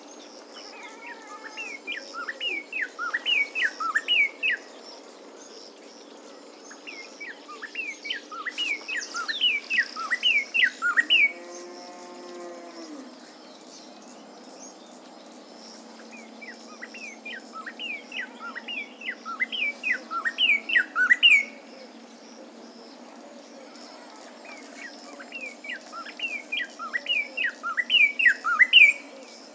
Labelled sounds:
White-browed Robin-Chat (Cossypha heuglini)
- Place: Karatu, Karatu, Arusha Region, Tanzania
- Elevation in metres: 1500
- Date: 2023-04-27 17:30